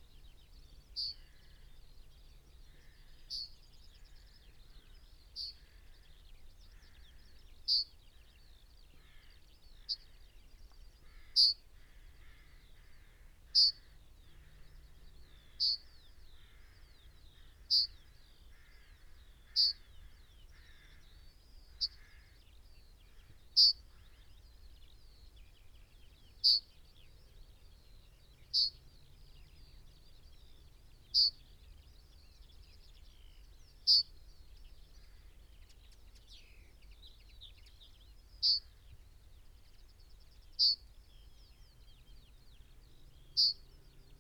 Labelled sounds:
Yellowhammer (Emberiza citrinella)
- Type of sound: call